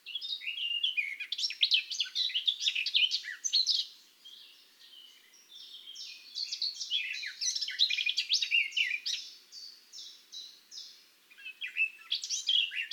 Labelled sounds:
Garden Warbler (Sylvia borin)
- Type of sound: song